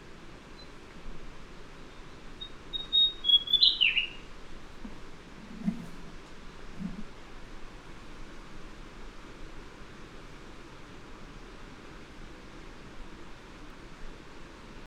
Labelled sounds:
Grey-bellied Tesia (Tesia cyaniventer)